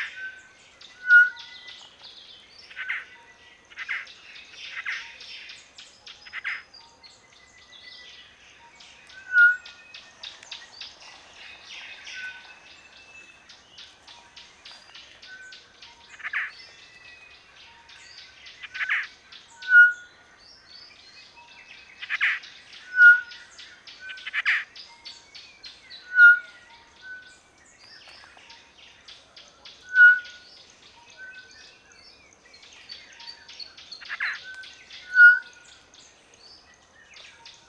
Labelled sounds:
Woodward's Batis (Batis fratrum)